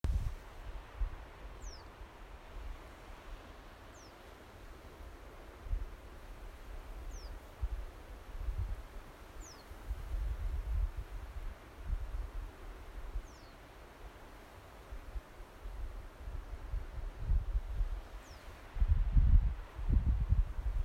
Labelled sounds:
Common Reed Bunting (Emberiza schoeniclus)
- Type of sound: call
- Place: Björn, Uppland, Sweden
- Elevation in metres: 0
- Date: 2019-09-21 11:00